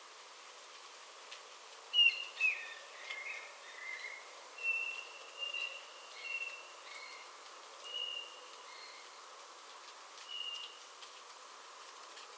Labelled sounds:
European Golden Plover (Pluvialis apricaria)
- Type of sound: nocturnal flight call
- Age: adult
- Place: Ireland (near Upper Rathduff), Cork, County Cork, Ireland
- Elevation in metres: 160
- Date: 2021-03-24 22:00